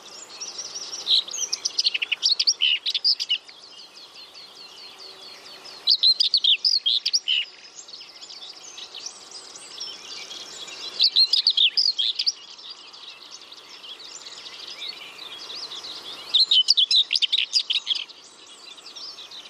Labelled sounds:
Common Whitethroat (Curruca communis)
- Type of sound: song
- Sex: male
- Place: Arrondissement de Reims (near Val-de-Vesle), Marne, Grand Est, France
- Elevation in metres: 90
- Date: 2022-05-22 09:00